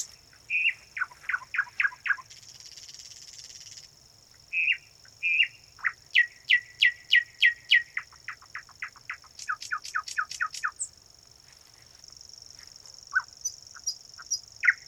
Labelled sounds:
Thrush Nightingale (Luscinia luscinia)
- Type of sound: song